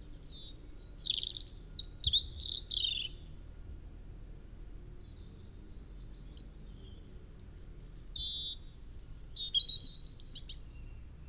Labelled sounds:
European Robin (Erithacus rubecula)
- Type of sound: song